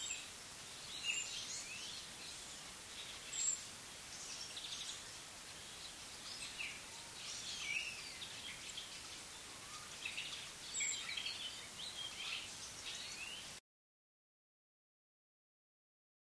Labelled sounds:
Short-toed Treecreeper (Certhia brachydactyla)